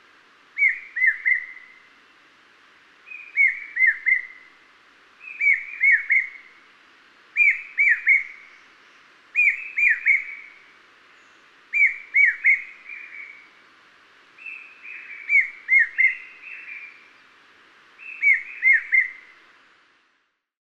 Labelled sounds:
Dark Hawk-Cuckoo (Hierococcyx bocki)
- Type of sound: song